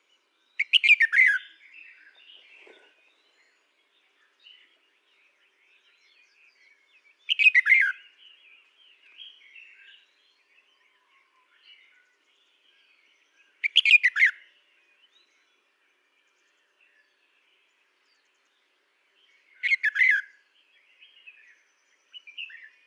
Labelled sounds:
Red-whiskered Bulbul (Pycnonotus jocosus)
- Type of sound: song
- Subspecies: jocosus
- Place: Pak Sha O, Sai Kung District, New Territories, Hong Kong, China
- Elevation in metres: 70
- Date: 2013-03-09 07:00
- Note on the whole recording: Village edge. Normalised, 8dB NR, 12dB HP 500Hz